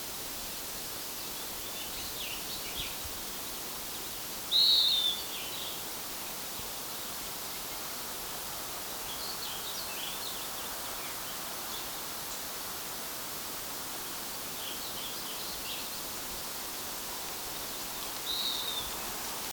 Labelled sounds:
Western Wood Pewee (Contopus sordidulus)
- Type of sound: song
- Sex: female
- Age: juvenile
- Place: Fire Brand Pass trail, GNP, Glacier County, Montana, United States
- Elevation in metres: 1600
- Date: 2017-07-09 12:35